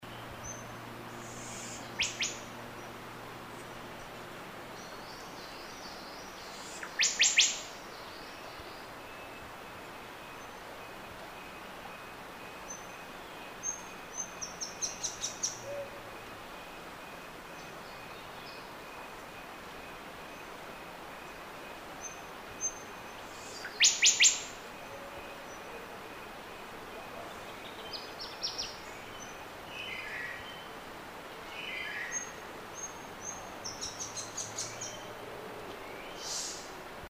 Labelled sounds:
Regent Whistler (Pachycephala schlegelii)
- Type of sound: song
- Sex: male
- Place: nr Kumul Lodge, Enga province, Papua New Guinea
- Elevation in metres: 2600
- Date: 2009-08-08 07:00